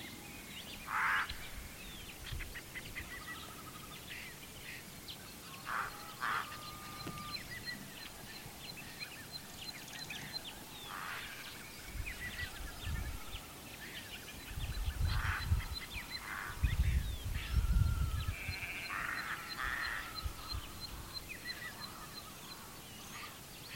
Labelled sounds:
Pied Crow (Corvus albus)
- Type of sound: call